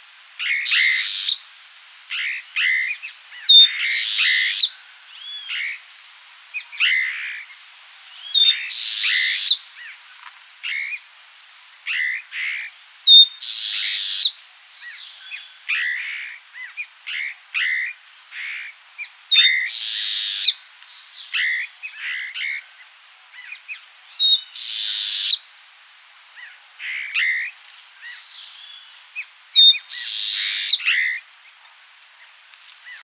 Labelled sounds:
Spot-breasted Antvireo (Dysithamnus stictothorax)
- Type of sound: call